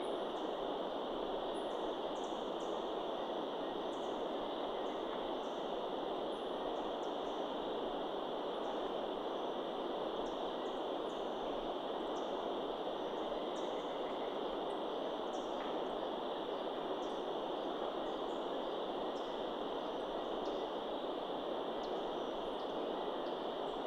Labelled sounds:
Usambara Eagle-Owl (Bubo vosseleri)
- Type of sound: song